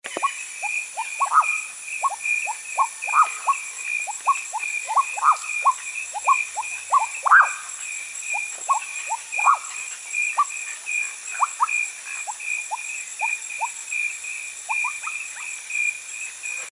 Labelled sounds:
Pauraque (Nyctidromus albicollis)
- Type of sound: call
- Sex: male
- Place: Reserva Ecológica de Guapi Açu (REGUA), RJ, Brazil
- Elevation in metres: 30
- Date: 2017-10-11 18:00
- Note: This appeared to be two males having a territorial battle, hopping up off the trail and landing again, then flying around each other. At the beginning of the recording the calling bird was stationary on the ground about 15ft away, then starts flying away at the end